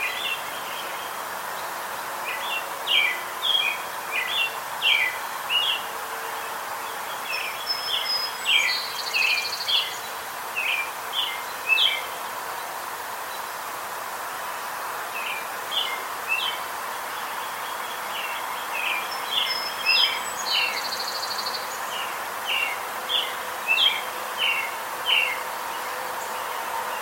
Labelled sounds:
Song Sparrow (Melospiza melodia)
- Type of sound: song